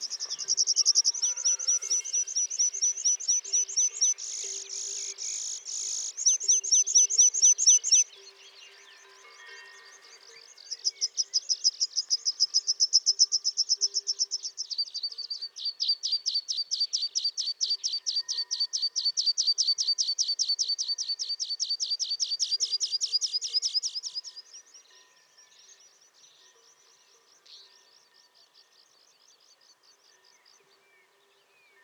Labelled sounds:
Water Pipit (Anthus spinoletta)
- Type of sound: song, various types of songs
- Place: Le Reposoir, Haute-Savoie, Auvergne-Rhône-Alpes, France
- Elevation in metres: 1800
- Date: 2020-06-13 07:30